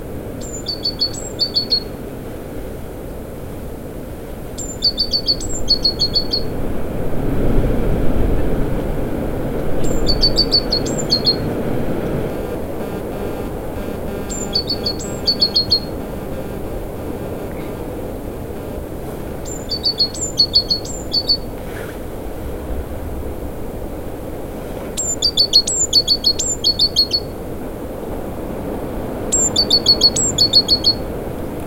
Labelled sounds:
Great Tit (Parus major)
- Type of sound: song
- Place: Meijendel, Den Haag, Zuid-Holland, Netherlands
- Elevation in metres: 20
- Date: 2020-02-26 12:00